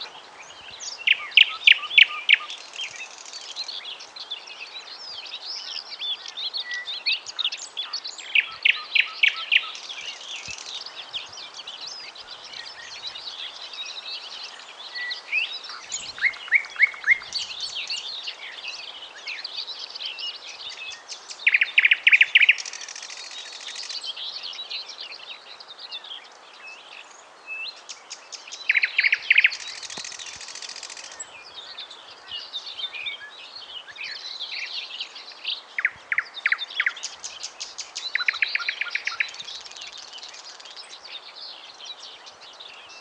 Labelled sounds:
Thrush Nightingale (Luscinia luscinia)
- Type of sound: song